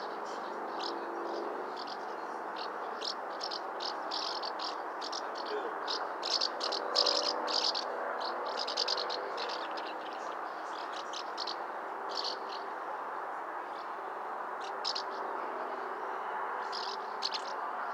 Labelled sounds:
Common House Martin (Delichon urbicum)
- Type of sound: flight call